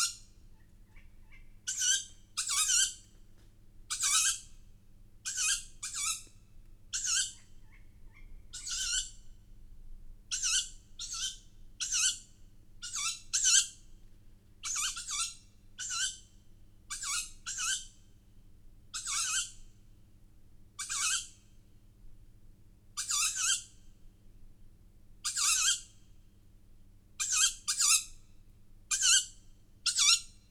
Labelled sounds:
Tawny Owl (Strix aluco)
- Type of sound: call